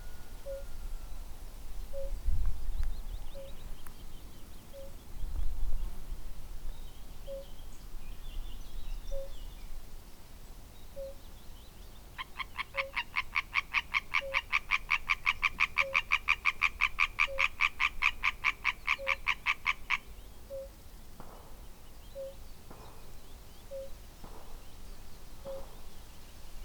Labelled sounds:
Eastern Tree Frog (Hyla orientalis)